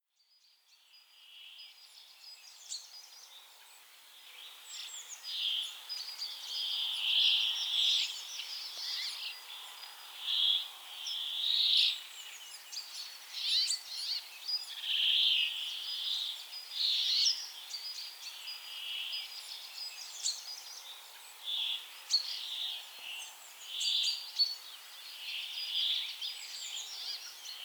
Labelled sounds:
Brambling (Fringilla montifringilla)
- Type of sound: call, song
- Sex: male
- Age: adult
- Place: Planken Wambuis, Wolfsbergen, Netherlands
- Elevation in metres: 30
- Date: 2021-04-13 07:05
- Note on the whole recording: at least 3 individuals singing in tall Birches (betula spec)